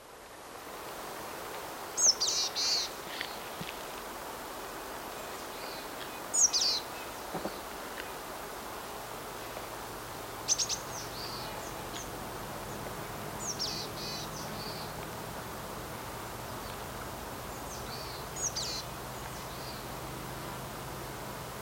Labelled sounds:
Boreal Chickadee (Poecile hudsonicus)
- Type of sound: call
- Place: Siyeh Pass Trail GNP, Glacier County, Montana, United States
- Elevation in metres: 1900
- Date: 2017-07-09 12:14